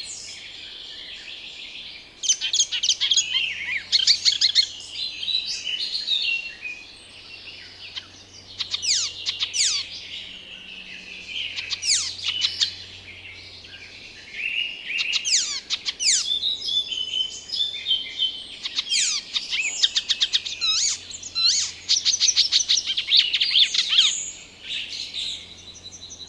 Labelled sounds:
Icterine Warbler (Hippolais icterina)